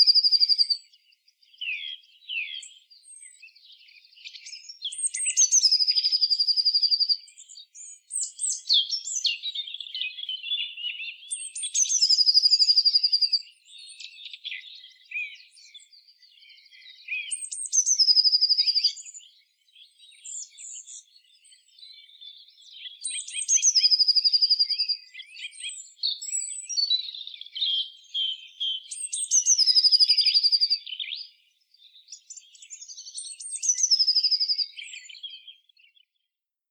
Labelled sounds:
Eurasian Blue Tit (Cyanistes caeruleus)
- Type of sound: song